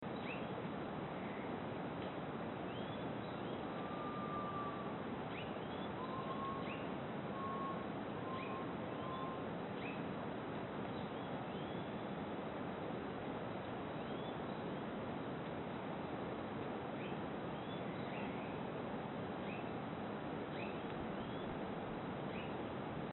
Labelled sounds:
Black Tinamou (Tinamus osgoodi)
- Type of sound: song
- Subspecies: hershkovitzi
- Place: Reserva Forestal Protectora Cuenca Alta Río Mocoa- Campucana Mocoa, Putumayo, Colombia
- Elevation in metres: 1300
- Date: 2014-04-11 09:00
- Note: Grabaciones realizadas sobre el camino Viejo Sachamates en Mocoa putumayo, se presume que esta subespecie puede ser considerada como una especie distinta de la nominal que se encuentra en Perú. El bosque en el que habita el tinamu es de caracter primario con sotobosques densos y cercanos a cuerpos de agua